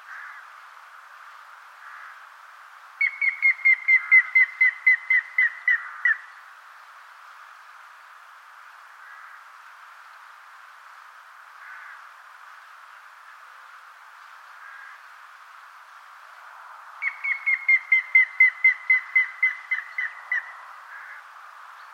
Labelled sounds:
Grey-headed Woodpecker (Picus canus)
- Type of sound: song